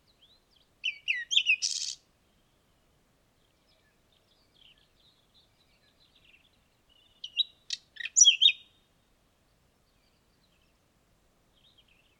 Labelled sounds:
Whinchat (Saxicola rubetra)
- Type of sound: song